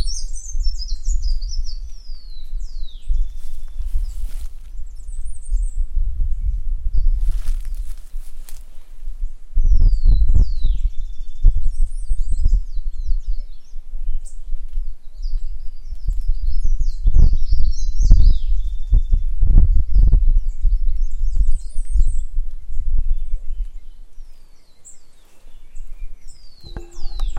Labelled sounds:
Golden-fronted Whitestart (Myioborus ornatus)
- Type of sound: song